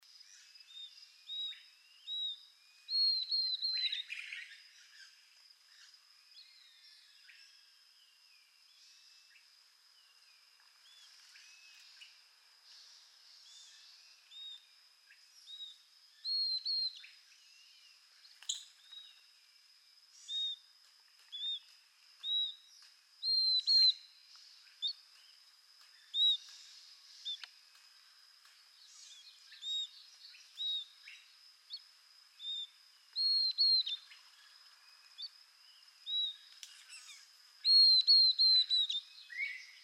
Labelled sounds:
Northern Beardless Tyrannulet (Camptostoma imberbe)
- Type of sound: dawn song
- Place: Minas Nuevas, Álamos, Sonora, Mexico
- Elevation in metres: 400
- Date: 2018-07-26 05:57